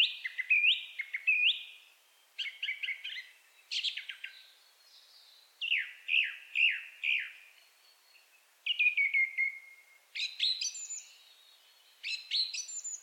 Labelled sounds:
Song Thrush (Turdus philomelos)
- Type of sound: song